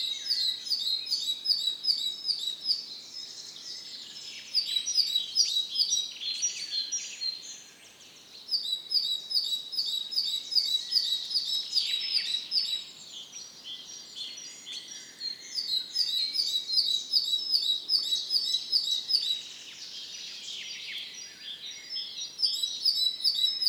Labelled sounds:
Great Tit (Parus major)
- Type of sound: song